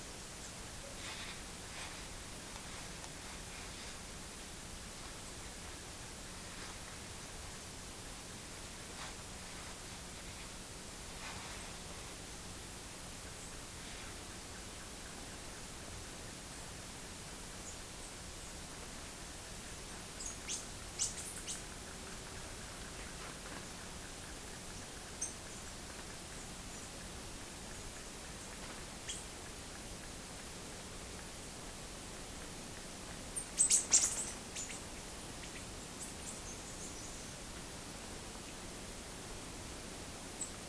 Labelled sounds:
Lacrimose Mountain Tanager (Anisognathus lacrymosus)